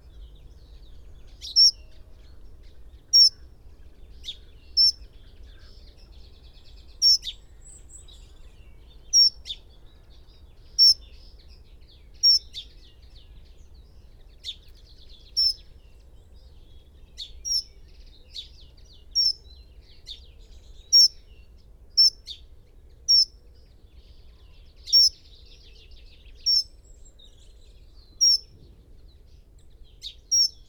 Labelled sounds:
Dunnock (Prunella modularis)
- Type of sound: call